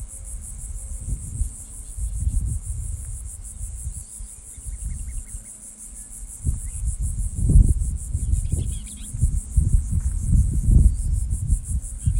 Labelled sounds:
Bell's Vireo (Vireo bellii)